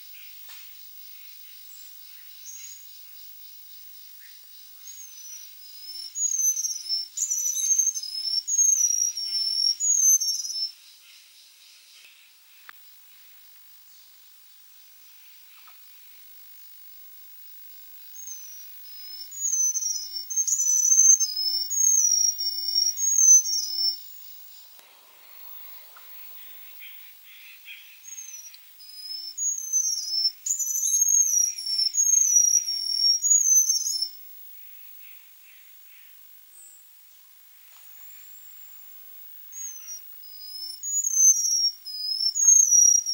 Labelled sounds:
Rufous-browed Flycatcher (Anthipes solitaris)
- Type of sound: song